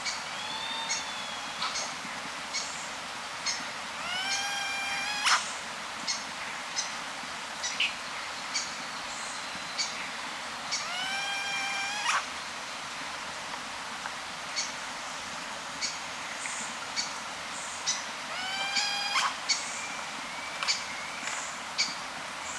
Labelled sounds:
White-throated Woodcreeper (Xiphocolaptes albicollis)
- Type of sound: call